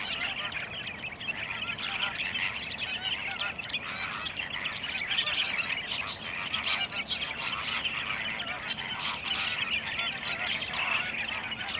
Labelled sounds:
Greater Flamingo (Phoenicopterus roseus)
- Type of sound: call
- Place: Al Wathba Wetland Reserve, United Arab Emirates
- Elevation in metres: 20
- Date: 2012-12-11 07:30